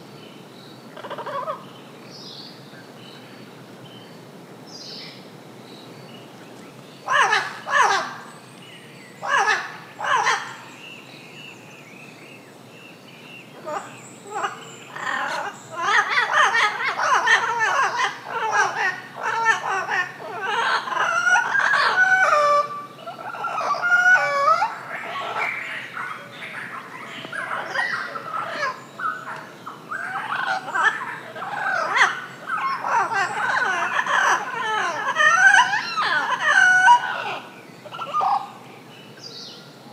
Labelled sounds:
Yellow-naped Amazon (Amazona auropalliata)